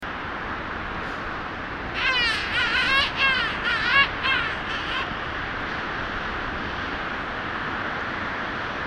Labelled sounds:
King Penguin (Aptenodytes patagonicus)
- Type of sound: call
- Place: Bahia Inutil, San Clemente, XII Region, Chile
- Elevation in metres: 0
- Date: 2012-11-12 14:50
- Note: natural vocalization; calls from two or three of 40+ birds in a colony located just off the waterfront along a small stream